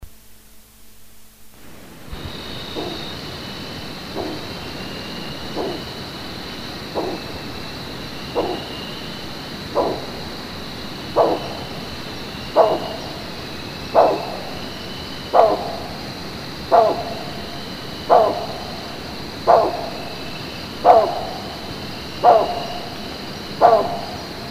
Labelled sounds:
Wallace's Scops Owl (Otus silvicola)
- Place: Gunung Egon, Flores, Indonesia
- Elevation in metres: 800
- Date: 1998-09-08